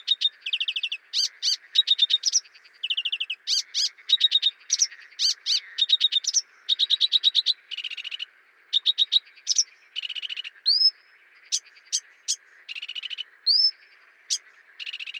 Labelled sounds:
Sedge Warbler (Acrocephalus schoenobaenus)
- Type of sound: song